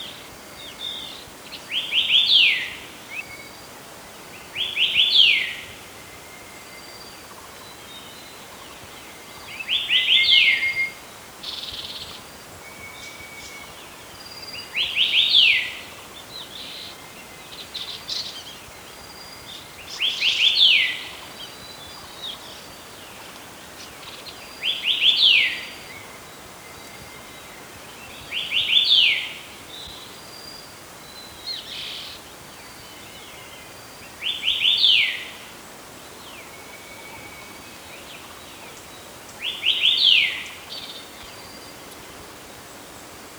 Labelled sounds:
White-eared Sibia (Heterophasia auricularis)
- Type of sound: song
- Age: adult
- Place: 溪頭自然教育園區賞鳥步道, Nantou County, Taiwan
- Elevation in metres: 1200
- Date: 1983-03-27 08:00
- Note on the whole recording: A few birds in canopy, at edge of open conifer forest with stands of bamboo